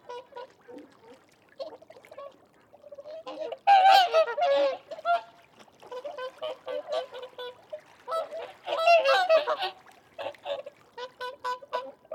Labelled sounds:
Whooper Swan (Cygnus cygnus)
- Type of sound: call